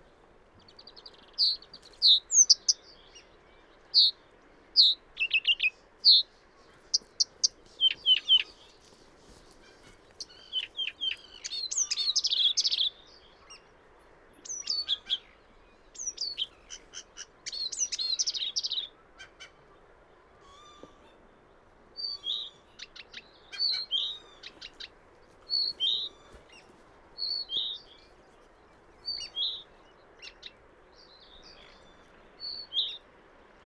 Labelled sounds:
Blyth's Reed Warbler (Acrocephalus dumetorum)
- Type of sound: song